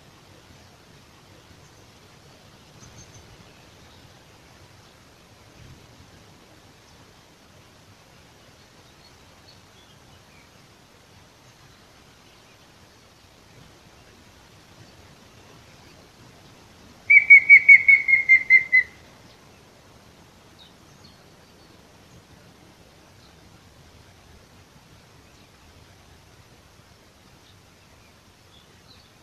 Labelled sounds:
Grey-headed Woodpecker (Picus canus)
- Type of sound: song